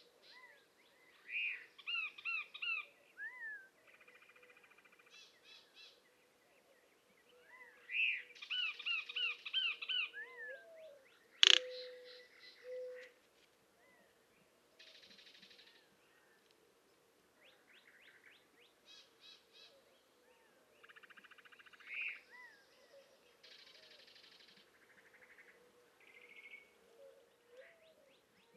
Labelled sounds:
Greater Roadrunner (Geococcyx californianus)
- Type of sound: bill rattle